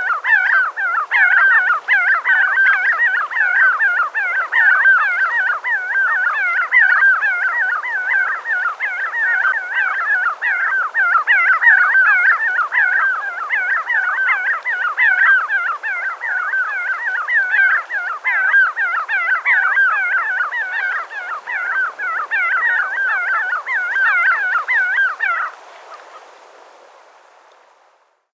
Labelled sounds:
Puna Tinamou (Tinamotis pentlandii)
- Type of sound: song